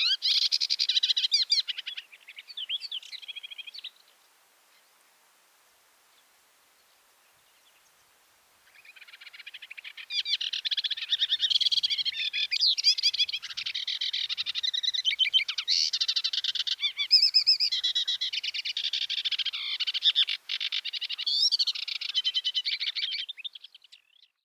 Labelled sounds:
Sykes's Warbler (Iduna rama)
- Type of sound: song